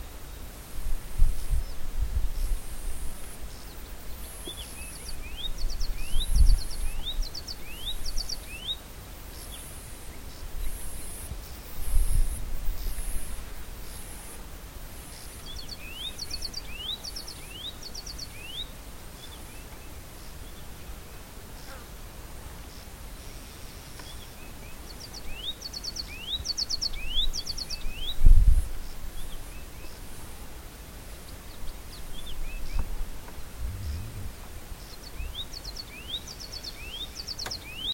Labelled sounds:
Golden-breasted Bunting (Emberiza flaviventris)
- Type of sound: song